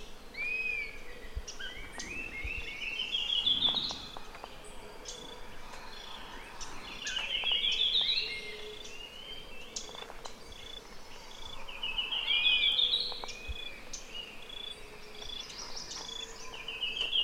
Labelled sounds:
Golden Vireo (Vireo hypochryseus)
- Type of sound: song